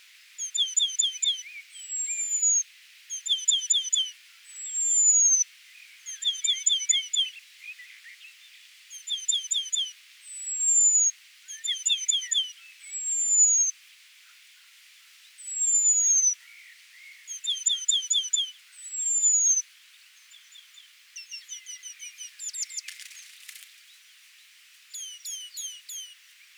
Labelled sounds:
Eurasian Penduline Tit (Remiz pendulinus)
- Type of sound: song